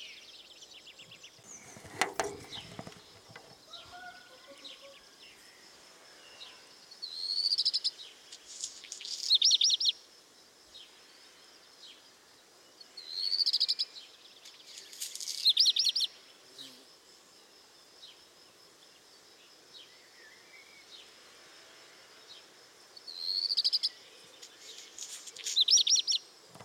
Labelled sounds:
Black Redstart (Phoenicurus ochruros)
- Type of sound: song